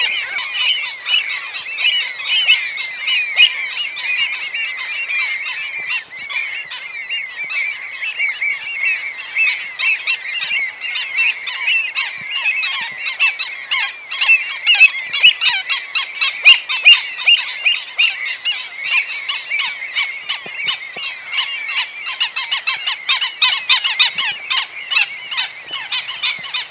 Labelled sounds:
Pied Avocet (Recurvirostra avosetta)
- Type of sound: alarm call
- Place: Lansargues, Hérault, Occitanie, France
- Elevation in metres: 0
- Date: 2017-06-11 06:30